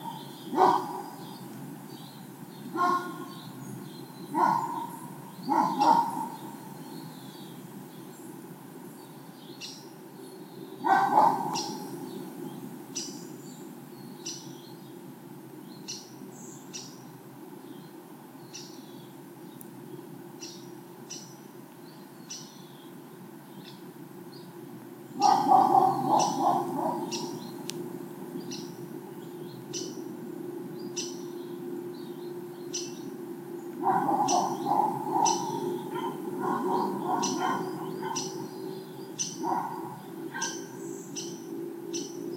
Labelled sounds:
Great Spotted Woodpecker (Dendrocopos major)
- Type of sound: alarm call
- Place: Bobingen / Schwettinger -in Bayern, Germany
- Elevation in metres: 516
- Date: 2021-08-11